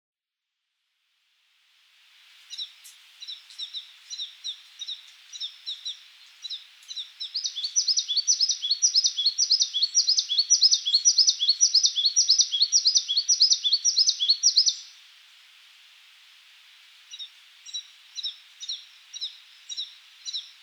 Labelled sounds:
Common Chiffchaff (Phylloscopus collybita)
- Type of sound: Song
- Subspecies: tristis
- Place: Berel, Altai, Kazakhstan
- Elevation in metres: 1200
- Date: 2013-07-04 16:00